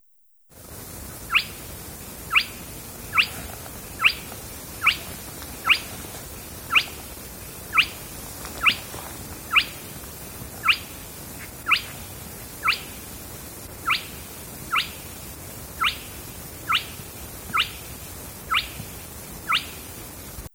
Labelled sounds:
Spotted Crake (Porzana porzana)
- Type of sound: song
- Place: Korsholm, Valsörarna Bird Observatory, Finland
- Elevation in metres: 0
- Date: 2022-07-10 23:50